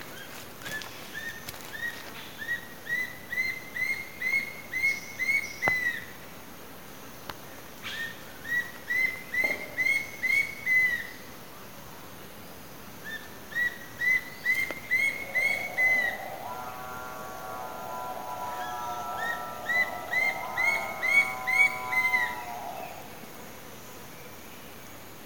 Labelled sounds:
Citron-bellied Attila (Attila citriniventris)
- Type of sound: song
- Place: Sabanitas, Inirida, Guainia, Colombia
- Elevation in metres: 90
- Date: 2019-01-20 08:26